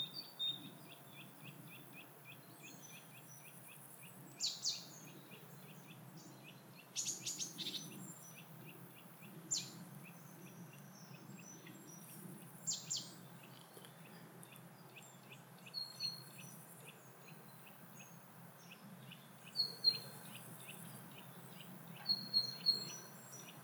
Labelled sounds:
Great Tit (Parus major)
- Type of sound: call